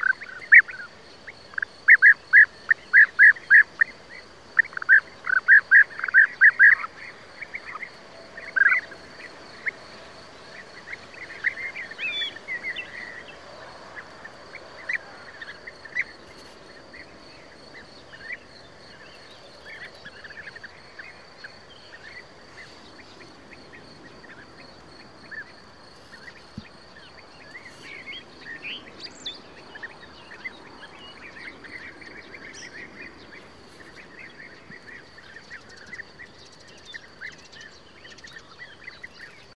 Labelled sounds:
European Bee-eater (Merops apiaster)
- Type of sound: call